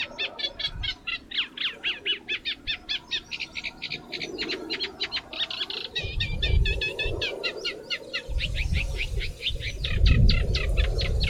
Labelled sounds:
Eurasian Reed Warbler (Acrocephalus scirpaceus)
- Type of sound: song
- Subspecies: scirpaceus
- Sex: male
- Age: adult
- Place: Kilnsea, East Riding of Yorkshire, England, United Kingdom
- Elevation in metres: 0
- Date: 2021-06-21 10:30
- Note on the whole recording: Sustained song from presumed adult/first summer male. Sammy's Point. Canal / ditch bordering the eastern boundary of the southern bushy (main) paddock